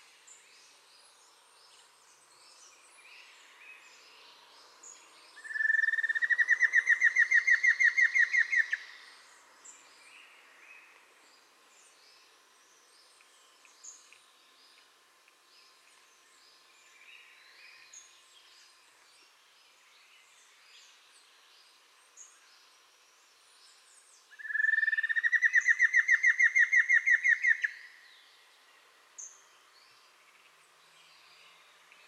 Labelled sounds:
Giant Antshrike (Batara cinerea)
- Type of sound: song